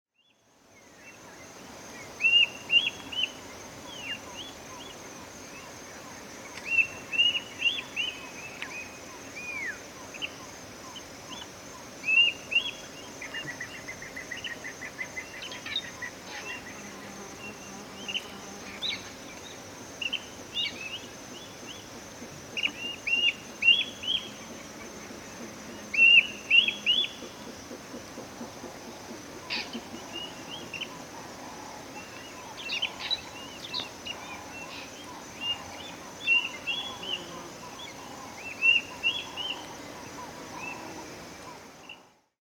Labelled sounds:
Fork-tailed Drongo (Dicrurus adsimilis)
- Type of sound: call, imitation
- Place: Manyeleti Game Reserve, South Africa
- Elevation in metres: 360
- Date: 2023-08-30 17:30
- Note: Mimicry of Gabar Goshawk